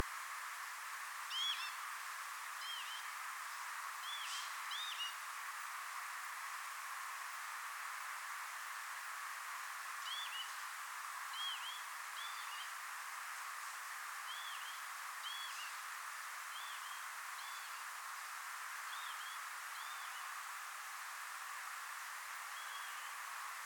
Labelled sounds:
Northern Lapwing (Vanellus vanellus)
- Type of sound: flight call
- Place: Maarn, Utrechtse Heuvelrug, Utrecht, Netherlands
- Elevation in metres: 10
- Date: 2018-10-17 22:30